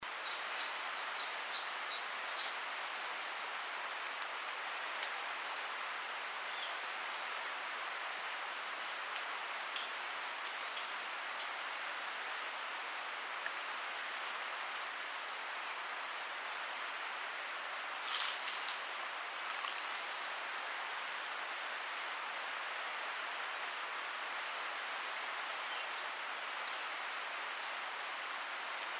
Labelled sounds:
Brown Violetear (Colibri delphinae)
- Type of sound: song
- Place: Parque Nacional Podocarpus, sector Rio Bombuscaro, Zamora-Chinchipe, Ecuador
- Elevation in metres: 1100
- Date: 2004-01-22 11:15
- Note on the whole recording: Natural song (but more distant than last cut) from a bird unseen in canopy around tree-fall gap